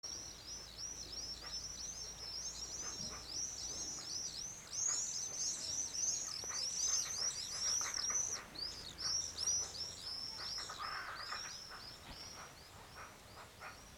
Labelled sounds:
Common Swift (Apus apus)
- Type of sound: flight call
- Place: Büzeyir, Lerik, Ardabil Province, Azerbaijan
- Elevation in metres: 1500
- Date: 2019-04-13 11:00